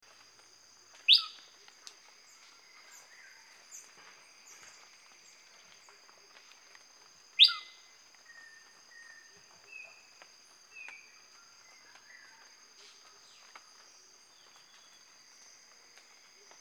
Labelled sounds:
Riverside Wren (Cantorchilus semibadius)
- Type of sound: call
- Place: La Gamba, Puntarenas, Costa Rica
- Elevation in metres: 80
- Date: 2019-02-11